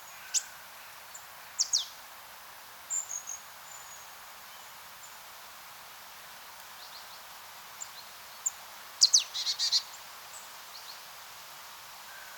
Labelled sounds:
Marsh Tit (Poecile palustris)
- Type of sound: call